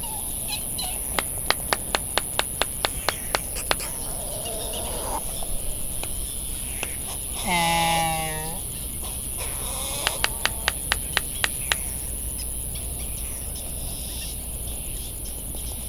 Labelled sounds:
Bonin Petrel (Pterodroma hypoleuca)